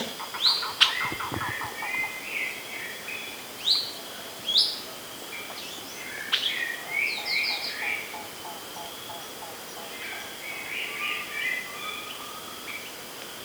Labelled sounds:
Dark-billed Cuckoo (Coccyzus melacoryphus)
- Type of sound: call, song
- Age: adult
- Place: Bonito, Mato Grosso do Sul, Brazil
- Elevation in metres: 420
- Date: 2023-11-20 06:30